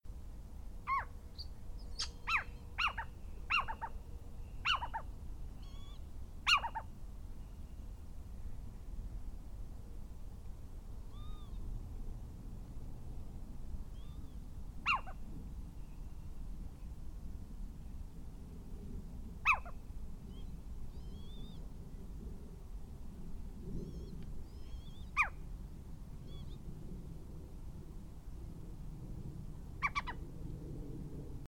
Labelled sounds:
Little Owl (Athene noctua)
- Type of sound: call
- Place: bernissart, Belgium
- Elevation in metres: 20
- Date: 2020-08-14 22:00
- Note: This recording is the same bird as XC584228 but recorded with ZOOM H5 (Gain at level 5) + EM172 for comparaison with Audiomoth. Not edited recording